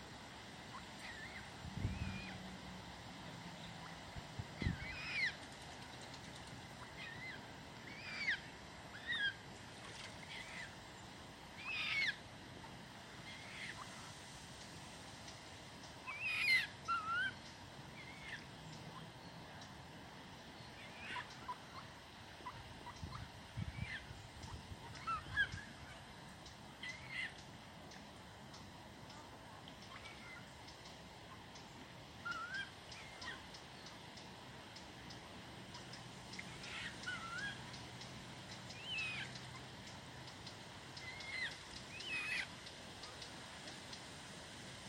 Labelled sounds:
Eurasian Coot (Fulica atra)